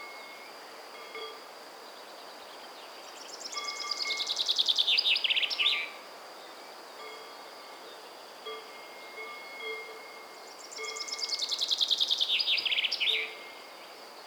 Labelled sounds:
Common Chaffinch (Fringilla coelebs)
- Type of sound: song